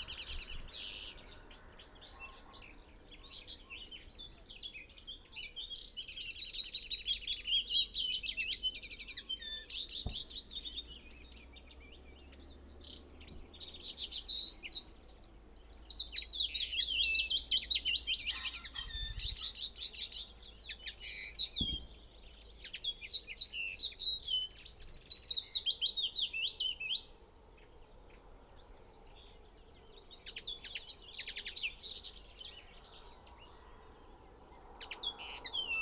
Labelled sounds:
Common Linnet (Linaria cannabina)
- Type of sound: song